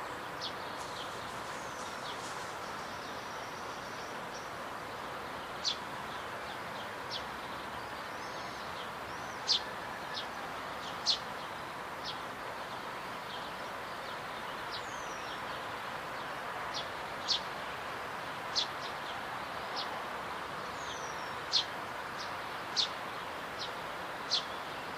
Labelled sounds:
Eurasian Tree Sparrow (Passer montanus)
- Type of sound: call